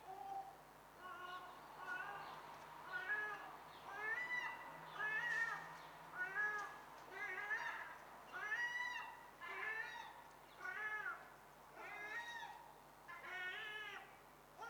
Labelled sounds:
European Herring Gull (Larus argentatus)